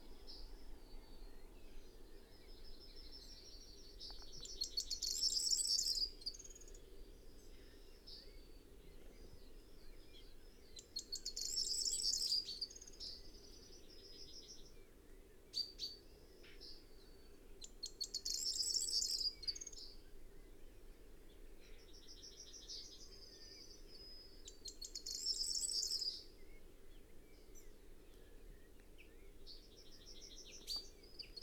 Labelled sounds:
Corn Bunting (Emberiza calandra)
- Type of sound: song